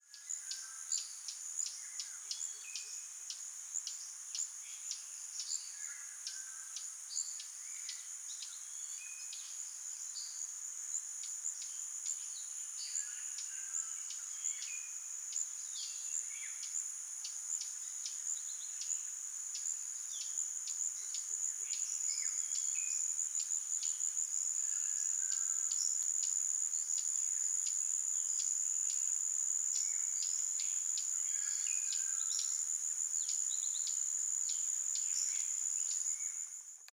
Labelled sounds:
Dusky Warbler (Phylloscopus fuscatus)
- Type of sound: call
- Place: Kalatang, South Andaman County, Andaman and Nicobar Islands, India
- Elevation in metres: 90
- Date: 2022-12-12 08:00